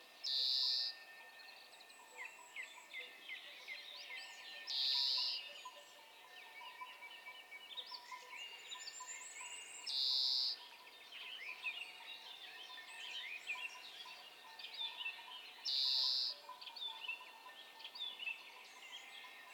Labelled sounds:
European Greenfinch (Chloris chloris)
- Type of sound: call, song
- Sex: male
- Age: adult
- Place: Arrondissement de Saint-Claude (near Longchaumois), Jura, Bourgogne-Franche-Comté, France
- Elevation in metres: 900
- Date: 2022-05-04 19:00